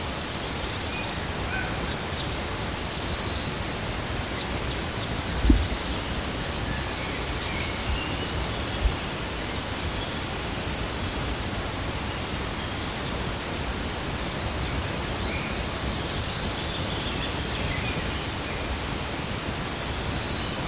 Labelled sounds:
Yellowhammer (Emberiza citrinella)
- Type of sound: song
- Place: Mölndal, Mölndal Municipality, Västra Götalands län, Sweden
- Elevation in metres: 100
- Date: 2021-06-23 06:00
- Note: recorded with videomic me and a FP2. 8 db noisereduction with audacity